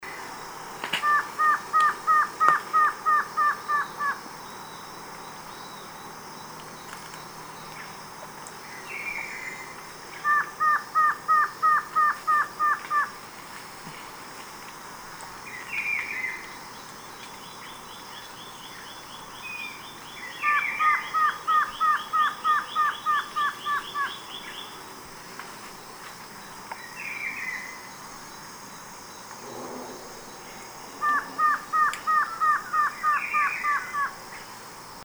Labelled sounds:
White-shouldered Antshrike (Thamnophilus aethiops)
- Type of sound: canto
- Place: Trilha do Rio Parauapebas - Carajás, Parauapebas-PA, Pará, Brazil
- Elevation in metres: 165
- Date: 2017-04-04 07:45